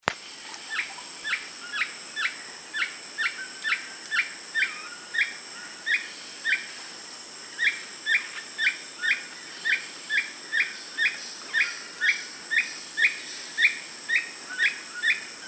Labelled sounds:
Cinereous Antshrike (Thamnomanes caesius)
- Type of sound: call
- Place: São Gabriel da Cachoeira, Amazonas, Brazil
- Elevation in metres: 70
- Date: 1998-12-21 10:45
- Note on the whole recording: right bank of rio Negro - terra firme forest